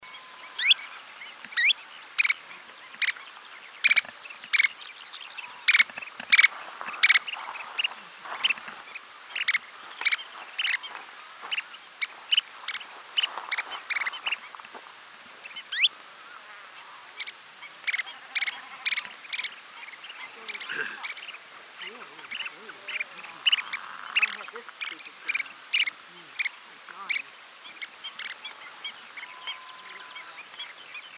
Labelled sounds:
Kentish Plover (Charadrius alexandrinus)
- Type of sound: flight call
- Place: Bayankhongor, Mongolia
- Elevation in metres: 1300
- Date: 2018-06-14 09:13
- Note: probably near a nest